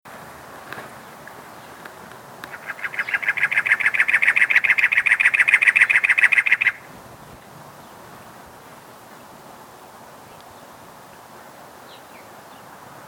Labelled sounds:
Cactus Wren (Campylorhynchus brunneicapillus)
- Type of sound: song
- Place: Tucson, Pima County, Arizona, United States
- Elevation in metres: 750
- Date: 2016-02-28 11:00
- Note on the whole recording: Recorded at my home; urban sonoran desert flood plain near mesquite vegetated wash. Busy 6 lane road within 100 yards. Neighbor's wind chime audible during recording